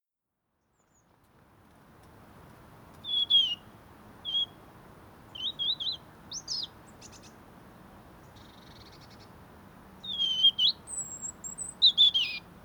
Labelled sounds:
European Robin (Erithacus rubecula)
- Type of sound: song, subsong
- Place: Poznań, Poznań, Wielkopolskie, Poland
- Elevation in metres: 70
- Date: 2020-11-14 09:00